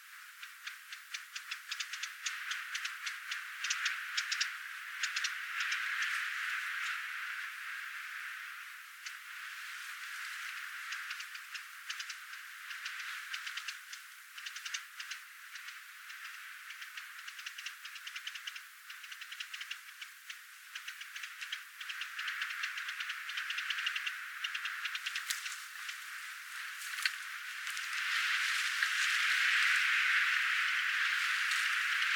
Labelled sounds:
Sardinian Warbler (Curruca melanocephala)
- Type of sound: alarm call